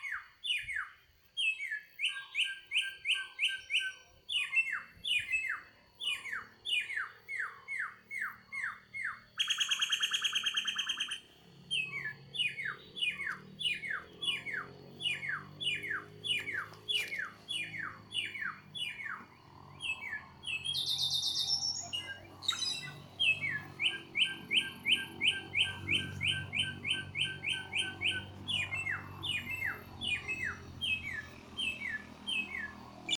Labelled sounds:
Bare-throated Whistler (Pachycephala nudigula)
- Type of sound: song